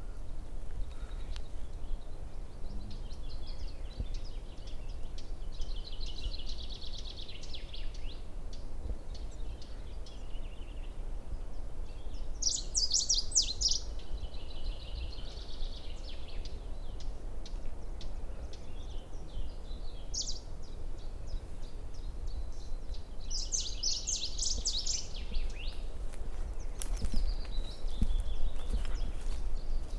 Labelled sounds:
Green Warbler (Phylloscopus nitidus)